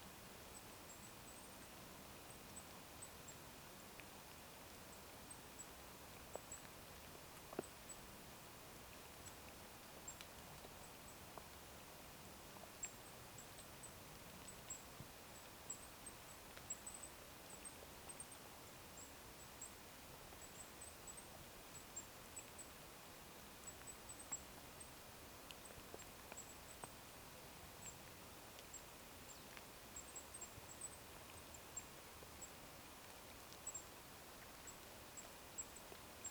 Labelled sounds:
Goldcrest (Regulus regulus)
- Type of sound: call